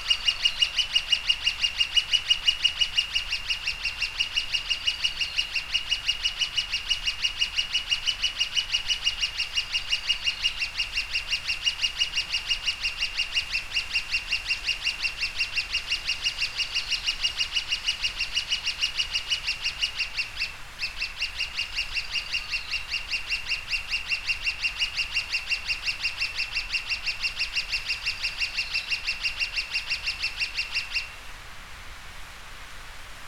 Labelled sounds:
Planalto Woodcreeper (Dendrocolaptes platyrostris)
- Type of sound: song